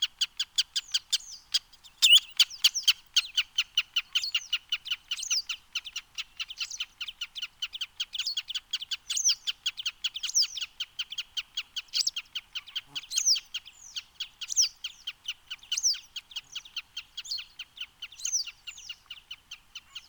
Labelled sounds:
Spotted Redshank (Tringa erythropus)
- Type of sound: Alarmcall and call